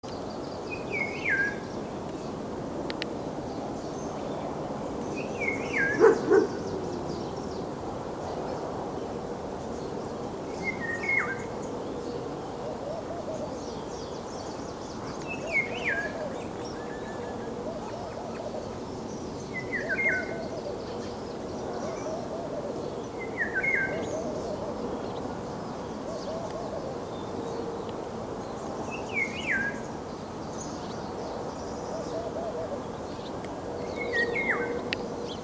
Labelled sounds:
Indian Golden Oriole (Oriolus kundoo)
- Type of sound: song
- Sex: male
- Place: Kitab, Kitab District, Kashkadarya Province, Uzbekistan
- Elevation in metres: 650
- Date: 2014-05-11 06:00